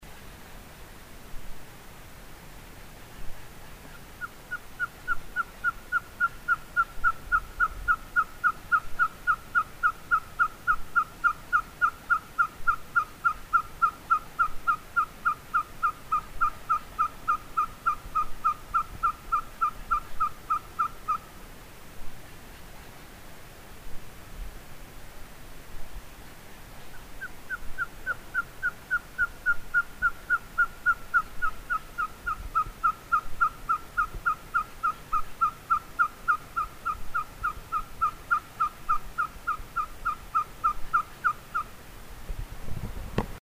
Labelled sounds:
Austral Pygmy Owl (Glaucidium nana)
- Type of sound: song
- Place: Refugio Neumeyer, Valle Challhuaco, Bariloche, Rio Negro, Argentina
- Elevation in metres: 1300
- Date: 2012-03-24